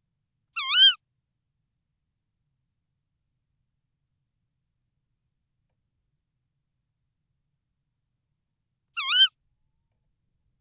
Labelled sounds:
Tawny Owl (Strix aluco)